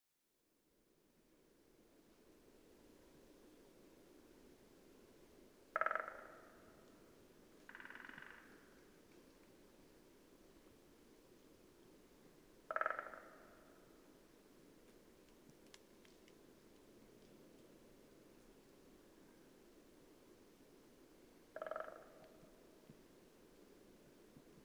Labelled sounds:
Great Spotted Woodpecker (Dendrocopos major)
- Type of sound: drumming
- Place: Tivedens National Park, Västergötland, Sweden
- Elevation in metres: 170
- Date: 2016-03-13 09:14